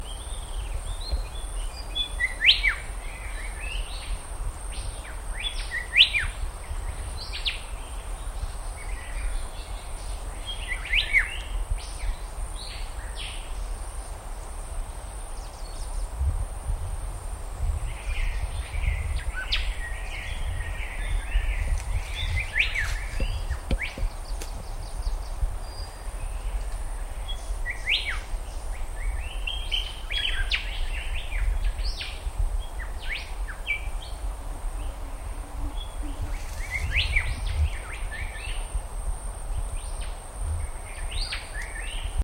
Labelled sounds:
Mangrove Golden Whistler (Pachycephala melanura)
- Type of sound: song
- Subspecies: spinicaudus
- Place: Serayu Island, Freeport, Papua, Indonesia
- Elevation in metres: 0
- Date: 1997-02-13 12:00